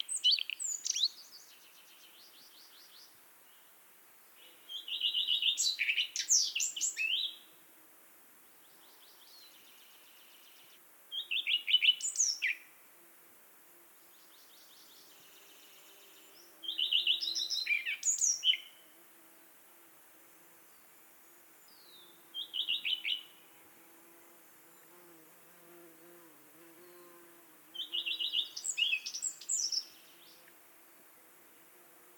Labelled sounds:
Common Redstart (Phoenicurus phoenicurus)
- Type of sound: song